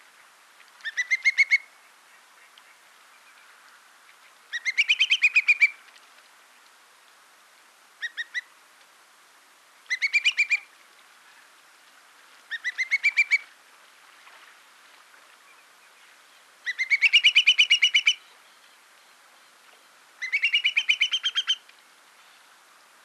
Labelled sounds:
Hudsonian Whimbrel (Numenius hudsonicus)
- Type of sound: flight call